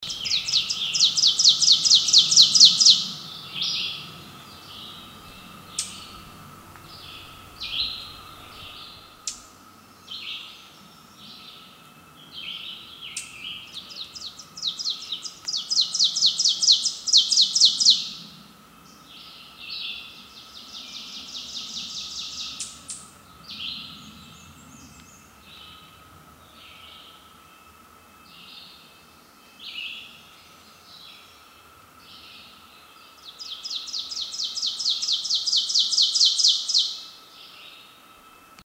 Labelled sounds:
Ovenbird (Seiurus aurocapilla)
- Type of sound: song
- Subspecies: aurocapilla
- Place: Schoolhouse Gap Trail, Great Smoky Mountains National Park, Tennessee, United States
- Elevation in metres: 500
- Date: 2012-05-02
- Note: Responce to playback of XC100200